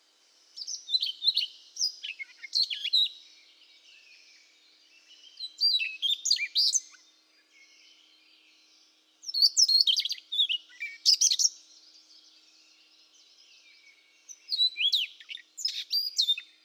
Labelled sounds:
Siberian Rubythroat (Calliope calliope)
- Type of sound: song
- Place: Road to Teplie Ozera, Irkutsk Oblast, Russian Federation
- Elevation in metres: 480
- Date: 2019-06-21 05:00